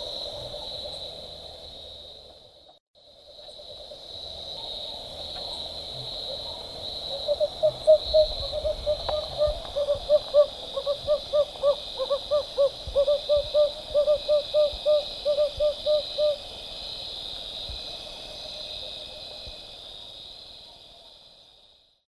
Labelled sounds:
Whiskered Screech Owl (Megascops trichopsis)
- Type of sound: call